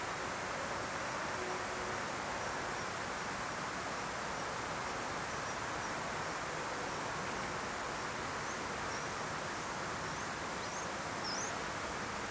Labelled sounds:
Short-toed Treecreeper (Certhia brachydactyla)
- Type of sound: call
- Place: Leusden, Leusden, Utrecht, Netherlands
- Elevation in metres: 10
- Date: 2021-08-23 08:30
- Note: Volume increasing, loudest calls from 0:10 seconds onward